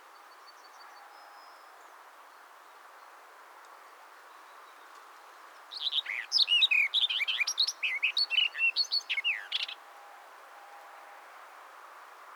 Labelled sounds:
Barred Warbler (Curruca nisoria)
- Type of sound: song